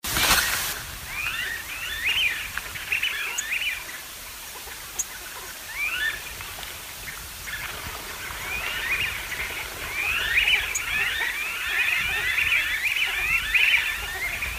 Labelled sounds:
Chiloe Wigeon (Mareca sibilatrix)
- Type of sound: call
- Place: Laguna LA4, Meseta Buenos Aires, Santa Cruz, Argentina
- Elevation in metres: 1400
- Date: 2017-02-11 08:00
- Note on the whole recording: Alarm calls at my presence of a flock about 100ft from me. Amplified and high pass filter with Audacity